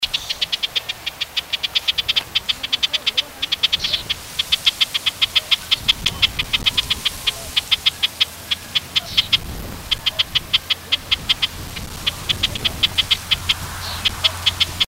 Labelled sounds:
Grass Wren (Cistothorus platensis)
- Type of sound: call
- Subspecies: lucidus
- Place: Cartago, Costa Rica
- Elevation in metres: 1500
- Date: 2012-07-08
- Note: aggressive call after playback of XC107079. In an area of grasses at the edge of Cartago